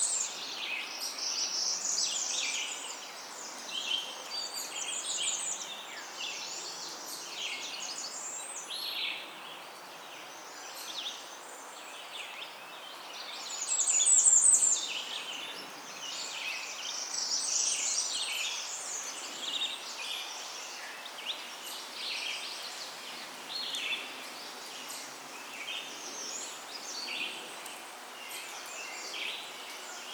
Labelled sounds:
Bay-breasted Warbler (Setophaga castanea)
- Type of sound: song